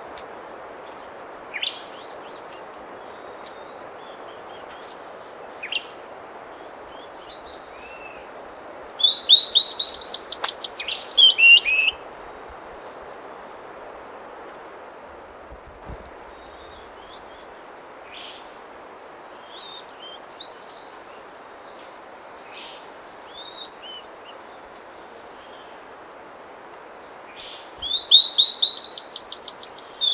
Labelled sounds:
Bicolored Antbird (Gymnopithys bicolor)
- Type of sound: song